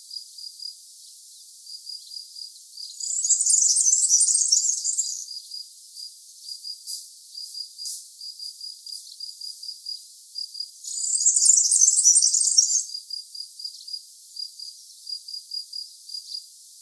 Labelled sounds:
European Serin (Serinus serinus)
- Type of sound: song